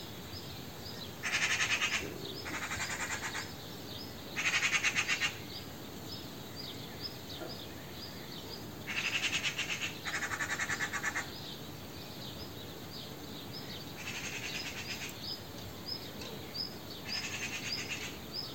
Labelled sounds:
Eurasian Magpie (Pica pica)
- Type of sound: alarm call
- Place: Cuenca Alta del Manzanares (near Soto del Real), Madrid, Comunidad de Madrid, Spain
- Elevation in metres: 950
- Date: 2020-05-24 16:38